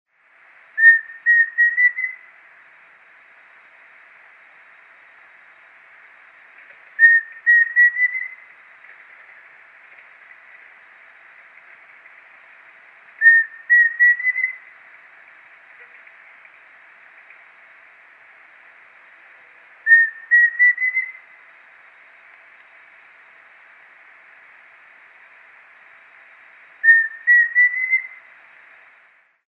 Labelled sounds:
Pheasant Cuckoo (Dromococcyx phasianellus)
- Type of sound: song
- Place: Argentina Establecimiento Los Picasos, Tres Marias, Formosa, Argentina
- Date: 2005-06-15